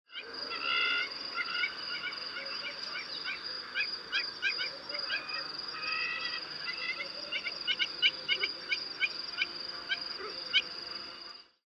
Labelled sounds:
Crowned Lapwing (Vanellus coronatus)
- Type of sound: call
- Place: Lake Bishoftu, Ethiopia
- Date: 2015-12-19 6:00
- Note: Unseen bird. A rather odd place for this species, but sounds a better match than Black-winged Lapwing